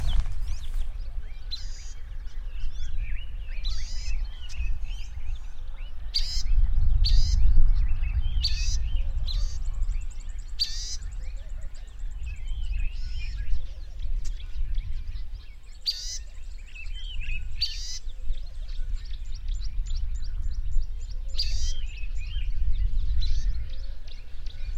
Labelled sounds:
Lazy Cisticola (Cisticola aberrans)
- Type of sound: song
- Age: adult
- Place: Wild Fig Farm, Wild Fig Country Estate, South Africa
- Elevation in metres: 900
- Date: 2018-12-29 08:30